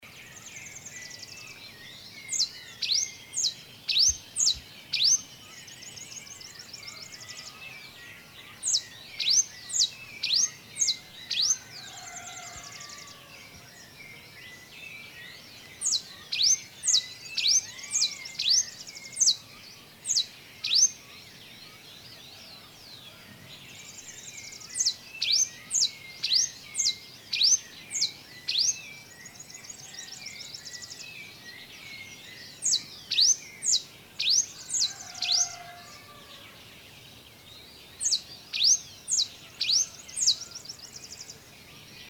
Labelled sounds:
Blue-and-yellow Tanager (Rauenia bonariensis)
- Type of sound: song
- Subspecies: schulzei
- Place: Salta: Vaqueros, 12 km N Salta, Argentina
- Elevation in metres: 1300
- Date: 2012-11-02 06:10
- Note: Garden hedgerow